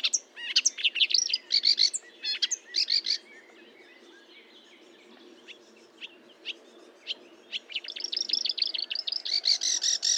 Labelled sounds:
Marsh Warbler (Acrocephalus palustris)
- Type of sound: song